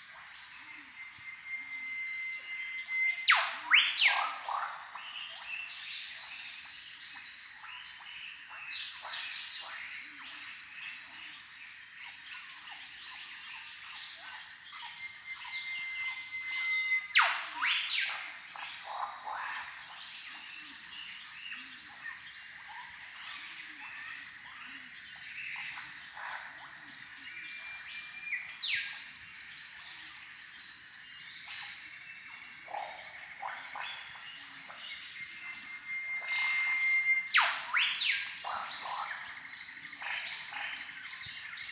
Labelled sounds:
Albert's Lyrebird (Menura alberti)
- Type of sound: song